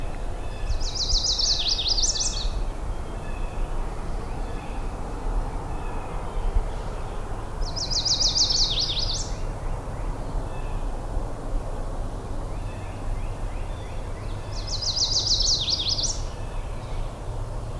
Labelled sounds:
Chestnut-sided Warbler (Setophaga pensylvanica)
- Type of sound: song
- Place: Michigan, Port Huron SGA, United States
- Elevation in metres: 250
- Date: 2008-05-29